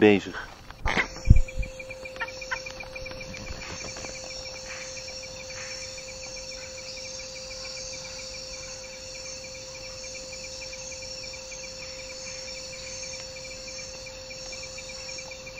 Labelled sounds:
Osteocephalus oophagus